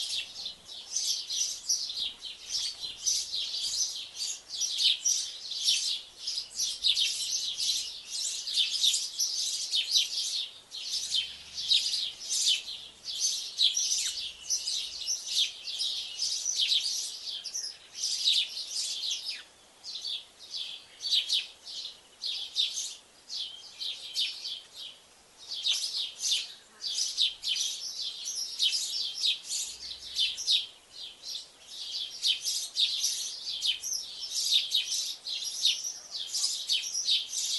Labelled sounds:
House Sparrow (Passer domesticus)